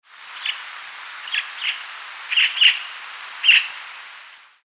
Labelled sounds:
Scaly-headed Parrot (Pionus maximiliani)
- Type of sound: call
- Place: Reserva El Bagual, Formosa, Argentina
- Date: 2005-09-24